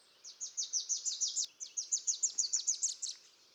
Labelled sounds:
Wilson's Warbler (Cardellina pusilla)
- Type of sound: song
- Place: John Prince Research Forest, Canada
- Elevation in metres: 750
- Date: 2022-05-17 06:00